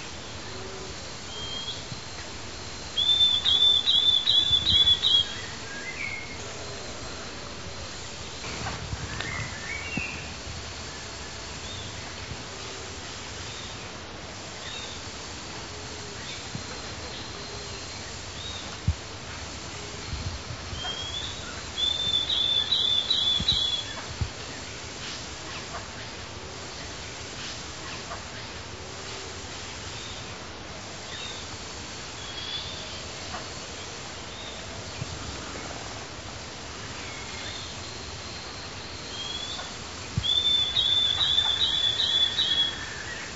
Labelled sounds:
Yellow-bellied Tyrannulet (Ornithion semiflavum)
- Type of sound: song
- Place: Bajo Trail, Chan Chich, Belize
- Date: 2000-03-28